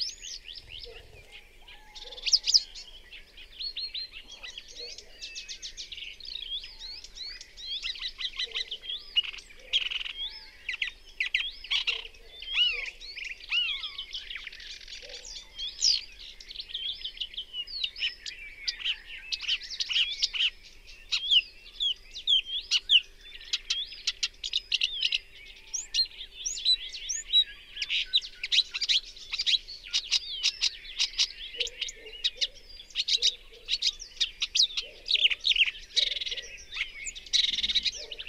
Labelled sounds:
Marsh Warbler (Acrocephalus palustris)
- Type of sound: song